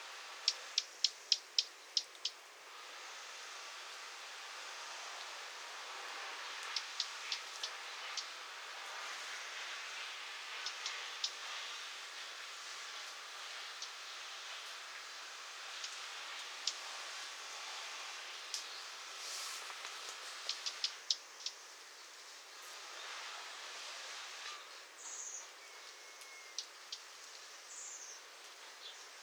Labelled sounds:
European Pied Flycatcher (Ficedula hypoleuca)
- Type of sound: call
- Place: Ouessant, Finistère, Bretagne, France
- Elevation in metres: 20
- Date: 2020-08-16 09:00